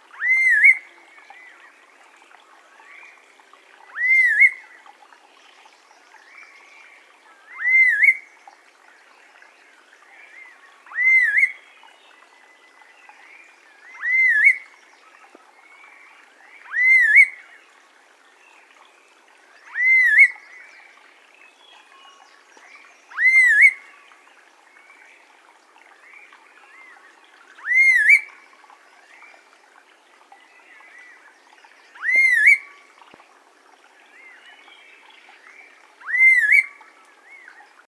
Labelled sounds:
Chestnut-crowned Laughingthrush (Trochalopteron erythrocephalum)
- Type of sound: song